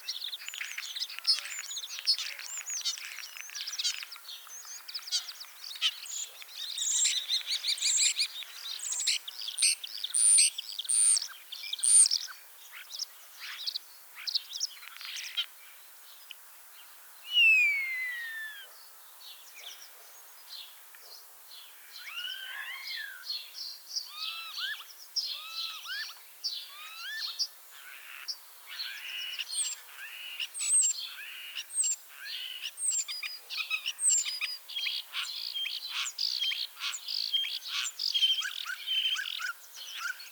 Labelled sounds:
Common Starling (Sturnus vulgaris)